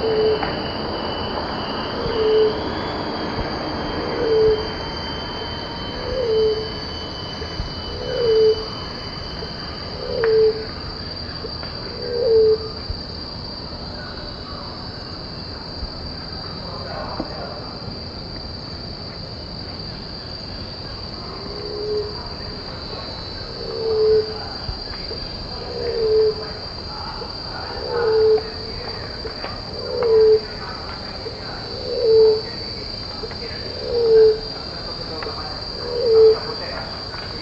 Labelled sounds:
Common Emerald Dove (Chalcophaps indica)
- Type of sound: song